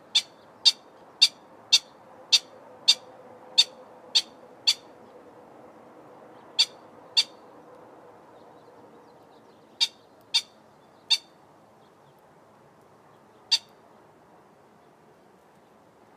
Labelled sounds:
Ridgway's Rail (Rallus obsoletus)
- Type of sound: call